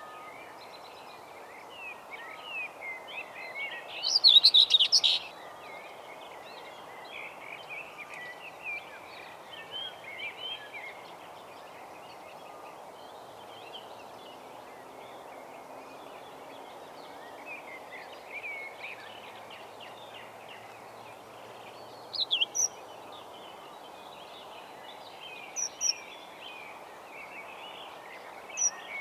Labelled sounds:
Common Whitethroat (Curruca communis)